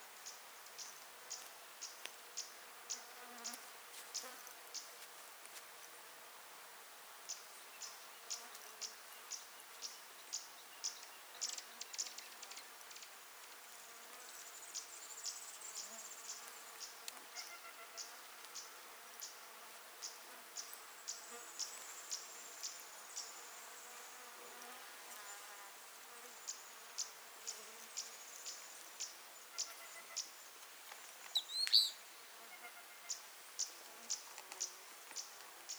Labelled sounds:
White-winged Black Tyrant (Knipolegus aterrimus)
- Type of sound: song